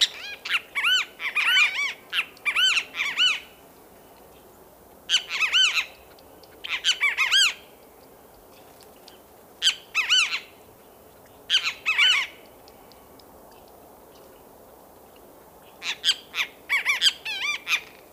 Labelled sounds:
Great Kiskadee (Pitangus sulphuratus)
- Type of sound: call